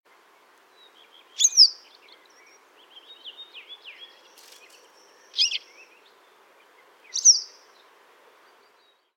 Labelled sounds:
Western Yellow Wagtail (Motacilla flava)
- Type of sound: alarm call, call
- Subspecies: thunbergi
- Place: Lierne, Trøndelag, Norway
- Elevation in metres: 420
- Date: 2020-06-09 12:00